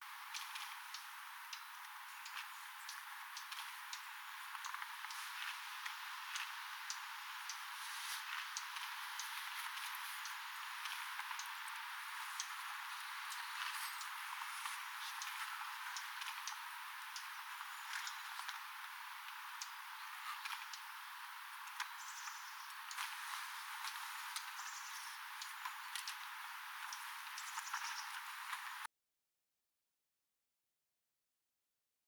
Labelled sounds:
Dark-eyed Junco (Junco hyemalis)
- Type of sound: call
- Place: Groningen, Groningen, Groningen, Netherlands
- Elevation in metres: 0
- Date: 2015-02-05 09:30